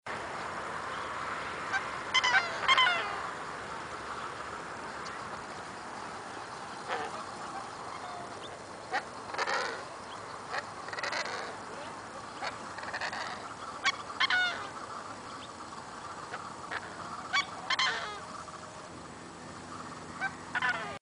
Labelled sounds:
Coscoroba Swan (Coscoroba coscoroba)
- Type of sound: call
- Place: Capão Seco, Rio Grande, Rio Grande do Sul, Brazil
- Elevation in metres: 3
- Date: 2009-07-25